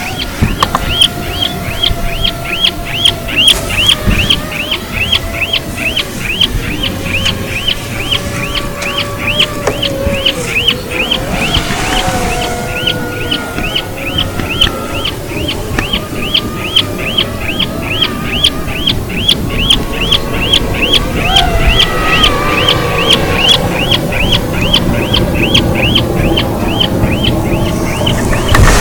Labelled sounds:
Semipalmated Plover (Charadrius semipalmatus)
- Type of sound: flight call